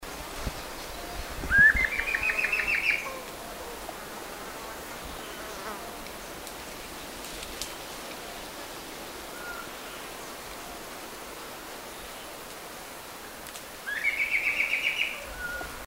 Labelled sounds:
Red-capped Coua (Coua ruficeps)
- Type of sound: call
- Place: Berenty Reserve, Toliara Prov., Madagascar
- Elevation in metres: 160
- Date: 2013-12-11 09:00
- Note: Also split as Green-capped Coua Coua olivaceiceps